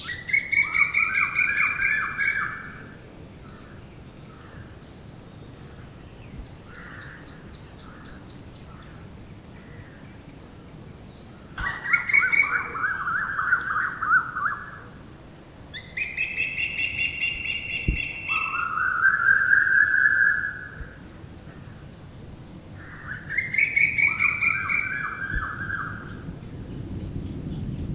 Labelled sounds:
Asian Koel (Eudynamys scolopaceus)
- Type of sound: call
- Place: IIT Madras, Chennai, Tamil Nadu, India
- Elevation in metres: 10
- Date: 2019-02-27 06:07